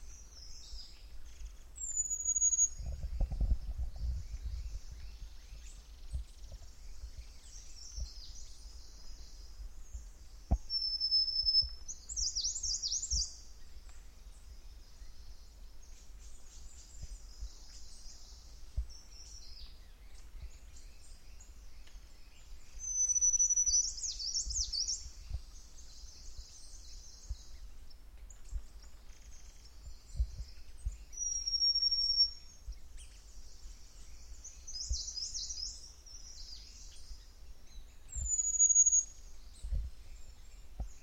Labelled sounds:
Broad-billed Warbler (Tickellia hodgsoni)
- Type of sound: song
- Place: Eaglenest Wildlife Sanctuary, Arunachal Pradesh, India
- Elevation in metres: 2300
- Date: 2011-03-27 07:00